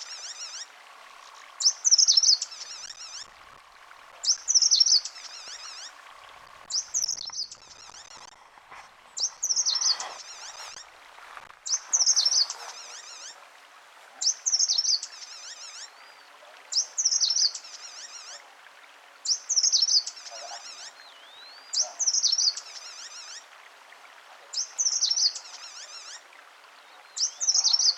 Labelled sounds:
Grey-sided Bush Warbler (Cettia brunnifrons)
- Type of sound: song